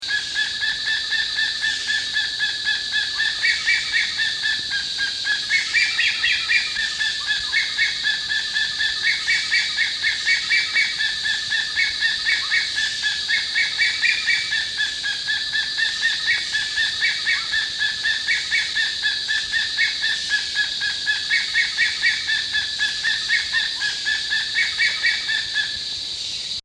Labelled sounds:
Bushy-crested Hornbill (Anorrhinus galeritus)
- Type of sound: song
- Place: Danum Valley Field Centre, Danum Valley, Sabah, Borneo, Malaysia